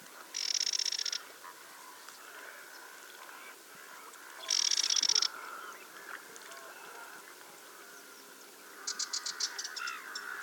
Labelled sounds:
Spectacled Warbler (Curruca conspicillata)
- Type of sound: call
- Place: Saintes-Maries-de-la-Mer, Bouches-du-Rhône, Provence-Alpes-Côte d'Azur, France
- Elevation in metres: 0
- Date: 2020-09-02 15:30